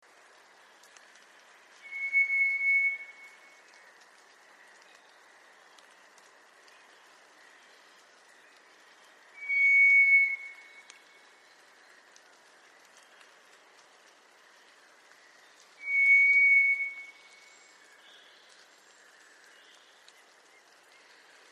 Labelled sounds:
White's Thrush (Zoothera aurea)
- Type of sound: song
- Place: Holmanperä, Kalajoki, Northern Ostrobothnia, Finland
- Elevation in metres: 0
- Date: 2009-06-16